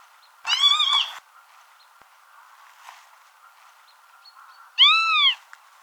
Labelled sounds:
Northern Lapwing (Vanellus vanellus)
- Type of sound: alarm call, flight call
- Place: Grosseto, Provincia di Grosseto, Toscana, Italy
- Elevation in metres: 0
- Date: 2007-12-21 08:00